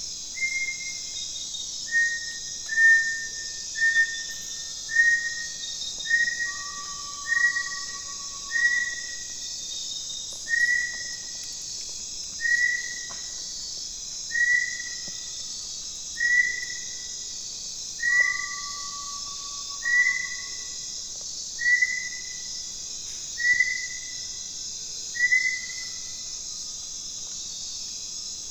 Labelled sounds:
Bartlett's Tinamou (Crypturellus bartletti)
- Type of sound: song